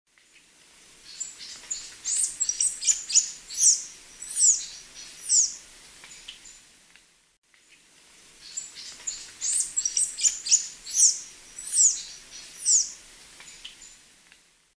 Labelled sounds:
Black-chinned Mountain Tanager (Anisognathus notabilis)
- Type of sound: call
- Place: Esmeraldas: San Vicente Alto, Cordillera de Lachas, Cotacachi-Cayapas Ecological Reserve, Ecuador
- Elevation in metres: 1750